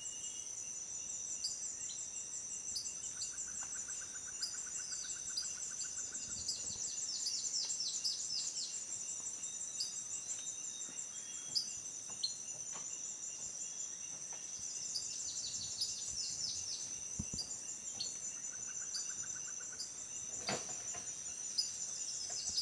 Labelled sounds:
Western Bluebill (Spermophaga haematina)
- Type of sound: call